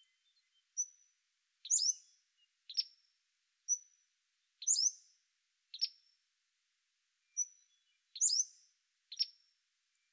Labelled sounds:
Pacific-slope Flycatcher (Empidonax difficilis)
- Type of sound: song